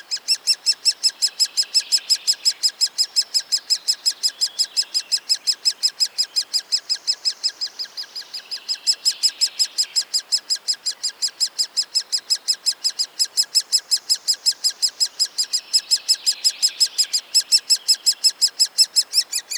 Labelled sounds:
Great Spotted Woodpecker (Dendrocopos major)
- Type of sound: begging call